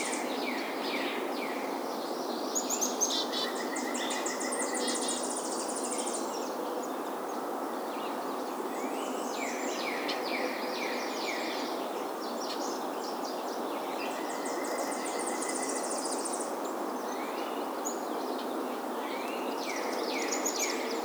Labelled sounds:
Blackpoll Warbler (Setophaga striata)